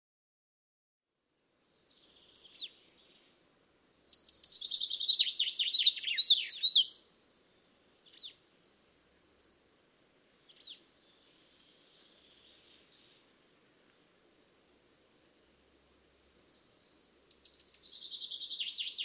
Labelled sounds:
Red-breasted Flycatcher (Ficedula parva)
- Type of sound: call, song
- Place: Ängelholm, Skåne County, Sweden
- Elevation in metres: 100
- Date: 2013-05-29 10:00
- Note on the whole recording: Immature (2CY) calling and singing in dense, deciduous forest in a swampy area with tall broad-leaved trees. High-pitched calls preceeding song elements